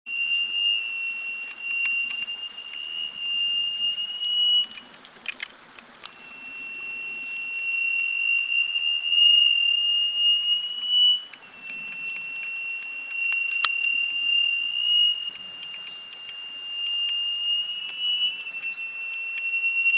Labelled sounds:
Black-and-gold Cotinga (Lipaugus ater)
- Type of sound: song
- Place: Itamonte - MG, Brazil
- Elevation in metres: 2000
- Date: 2009-12-17 17:30